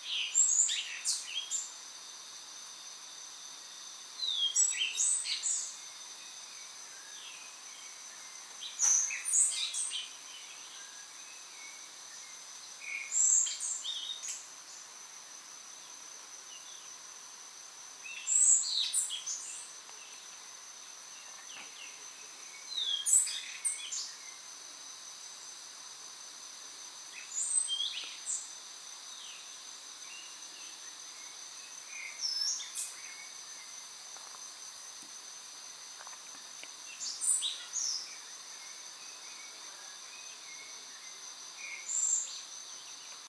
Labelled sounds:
Rufous-brown Solitaire (Cichlopsis leucogenys)
- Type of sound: song